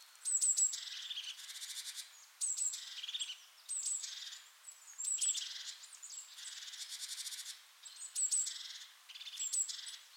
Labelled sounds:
European Crested Tit (Lophophanes cristatus)
- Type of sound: call